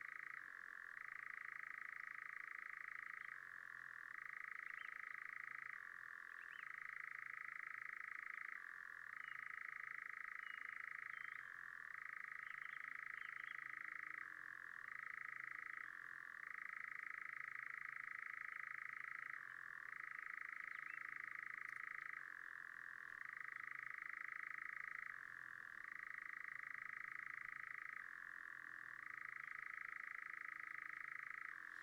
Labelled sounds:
European Nightjar (Caprimulgus europaeus)